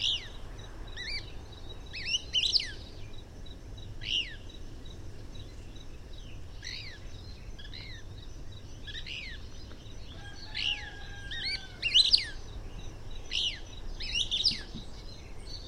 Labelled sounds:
Couch's Kingbird (Tyrannus couchii)
- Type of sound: song